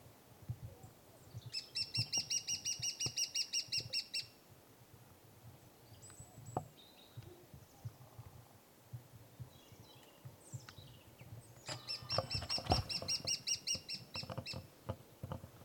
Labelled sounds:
Lesser Spotted Woodpecker (Dryobates minor)
- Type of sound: call
- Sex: female
- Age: adult
- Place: Saint-Brice, Mayenne, Pays de la Loire, France
- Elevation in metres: 70
- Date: 2021-02-14 08:30